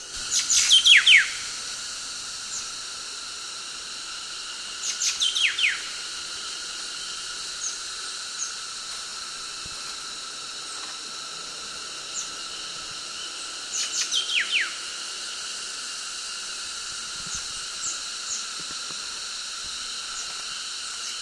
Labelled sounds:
Malia (Malia grata)
- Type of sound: call
- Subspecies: stresemanni
- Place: Lore Lindu National Park, Sulawesi, Indonesia
- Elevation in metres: 1900
- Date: 2013-09-28 10:30